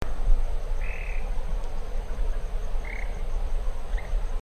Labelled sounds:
Yellow Tyrannulet (Capsiempis flaveola)
- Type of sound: call
- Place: Ramal Seringal Cachoeira, Xapuri, Acre, Brazil
- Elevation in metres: 260
- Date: 2013-06-23 08:00